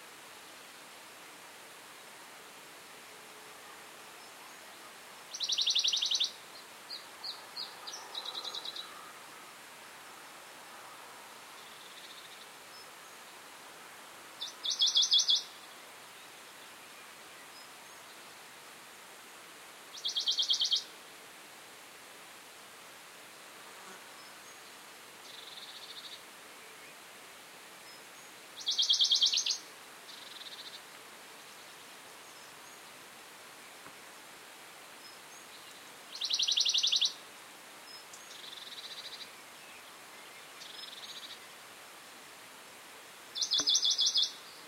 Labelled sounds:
Western Bonelli's Warbler (Phylloscopus bonelli)
- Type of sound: song